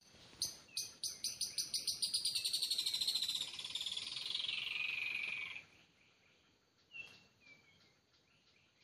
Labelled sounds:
Blue Malkoha (Ceuthmochares aereus)
- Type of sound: song
- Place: Forest Robin Bridge, Minziro Forest Reserve, Tanzania
- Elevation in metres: 1200
- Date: 2023-05-25 8:34